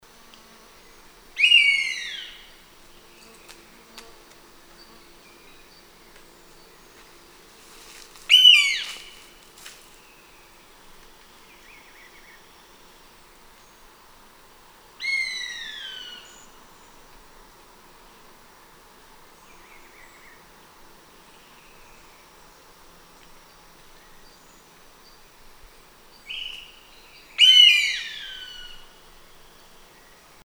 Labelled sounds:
Grey-lined Hawk (Buteo nitidus)
- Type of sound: chamado
- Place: Sede do PARNA, Ubajara-CE, Ceará, Brazil
- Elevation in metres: 880
- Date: 2017-02-16 16:45